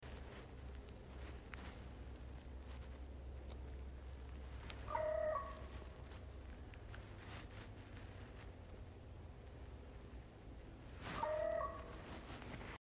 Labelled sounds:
Northern Raven (Corvus corax)
- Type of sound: call
- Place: Three Lakes, Oneida County, Wisconsin, United States
- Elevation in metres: 500
- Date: 2021-01-02 03:30
- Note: Have heard this bird twice - once in April 2020 and now again in January 2021. Area is mostly wooded with lots of tall pines. Seems to be a lone bird - very loud. Call seemed to be coming from the top of a tall pine, although we could not see it